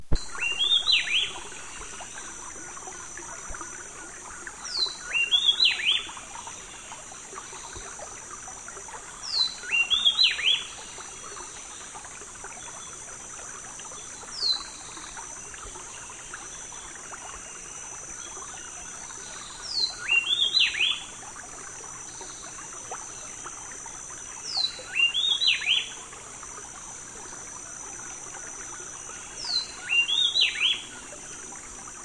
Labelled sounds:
Spot-breasted Wren (Pheugopedius maculipectus)
- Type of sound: song
- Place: Oaxaca, Mexico
- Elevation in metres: 90
- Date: 2013-07-19 10:00